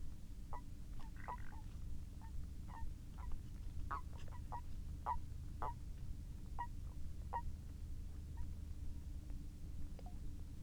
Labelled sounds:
Common Toad (Bufo bufo)
- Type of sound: advertisement call